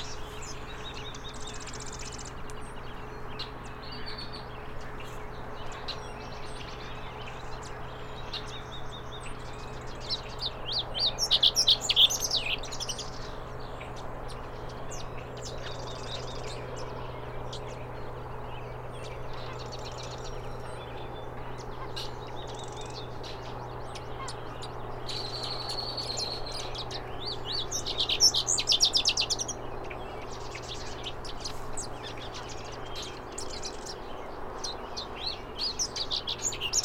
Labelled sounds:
Sooty Fox Sparrow (Passerella unalaschcensis)
- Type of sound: song